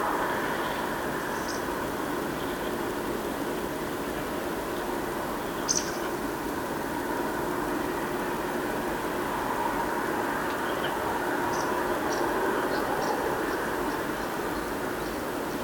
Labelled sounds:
Eurasian Woodcock (Scolopax rusticola)
- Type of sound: nocturnal flight call
- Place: Uppsala, Uppsala, Uppsala län, Sweden
- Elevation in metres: 30
- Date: 2022-04-10 00:11
- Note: Eurasian Woodcock, Scolopax rusticola Nocmig in suburban Uppsala. Telinga mono parabolic, Zoom F2